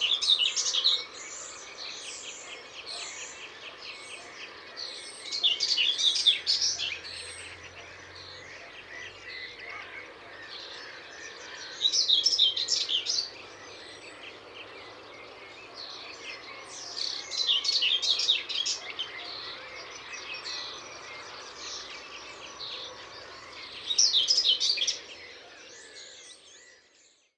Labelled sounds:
Common Whitethroat (Curruca communis)
- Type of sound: song